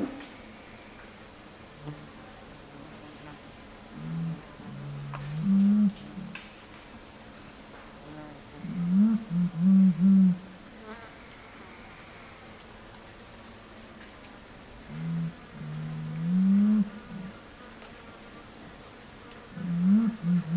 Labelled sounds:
Crestless Curassow (Mitu tomentosum)
- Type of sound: song